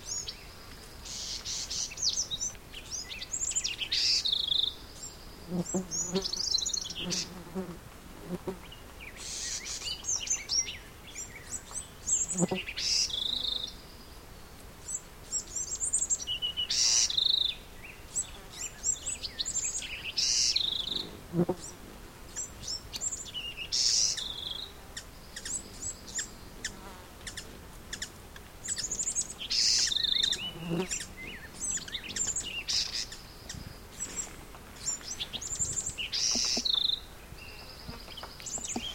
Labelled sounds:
Bewick's Wren (Thryomanes bewickii)